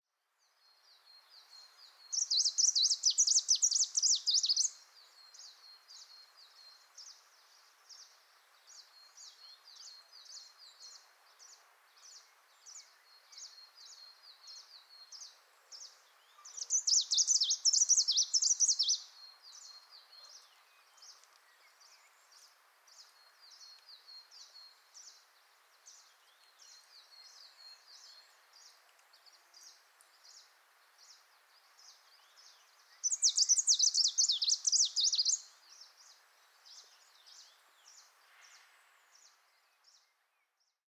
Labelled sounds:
Greenish Warbler (Phylloscopus trochiloides)
- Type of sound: song
- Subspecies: viridanus
- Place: Ili-Alatau NP, Karasay District, Almaty Province, Kazakhstan
- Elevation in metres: 2300
- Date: 2023-06-13 09:30